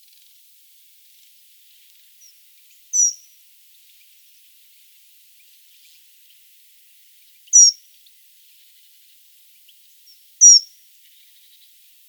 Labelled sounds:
Dunnock (Prunella modularis)
- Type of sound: call
- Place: Magliano in Toscana, Provincia di Grosseto, Toscana, Italy
- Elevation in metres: 130
- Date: 2012-01-14 15:30